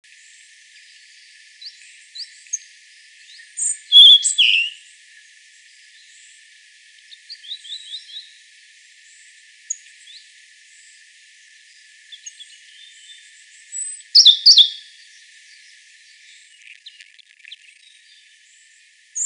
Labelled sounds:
European Robin (Erithacus rubecula)
- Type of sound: song
- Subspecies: superbus
- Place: La Caldera, Tenerife, Spain
- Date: 2004-05-28
- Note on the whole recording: very distinctive song, which differs in several aspects from that of mainland European birds